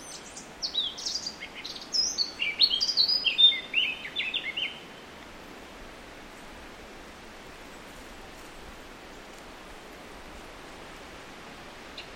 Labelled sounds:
Eurasian Blackcap (Sylvia atricapilla)
- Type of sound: song